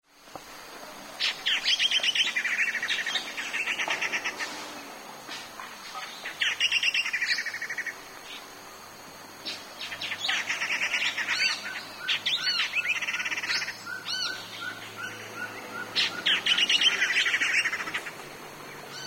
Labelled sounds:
Black-headed Saltator (Saltator atriceps)
- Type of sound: song
- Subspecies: atriceps
- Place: motagua valley, Guatemala
- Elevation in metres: 300
- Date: 2011-01-16 09:00
- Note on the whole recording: Dry tropical forest. River gallery